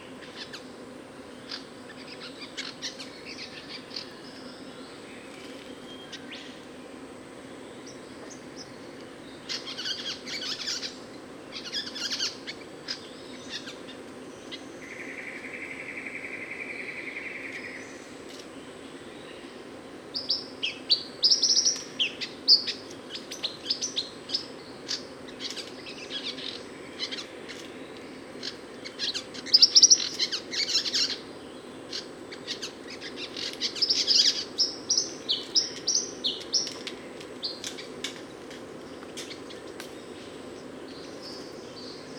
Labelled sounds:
Brown Gerygone (Gerygone mouki)
- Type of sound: song